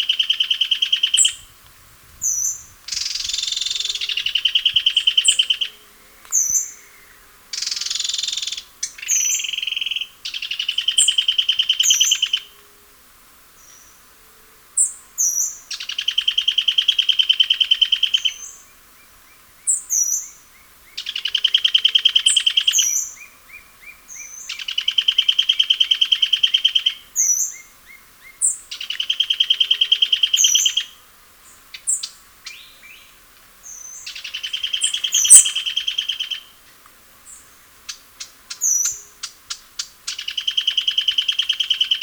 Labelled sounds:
Trilling Gnatwren (Ramphocaenus melanurus)
- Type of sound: song